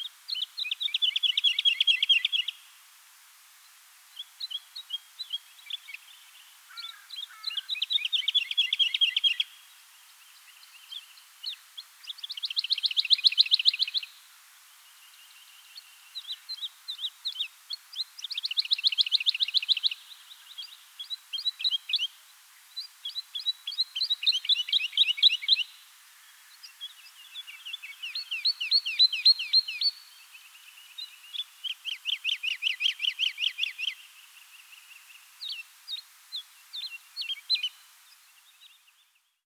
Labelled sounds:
Woodlark (Lullula arborea)
- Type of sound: song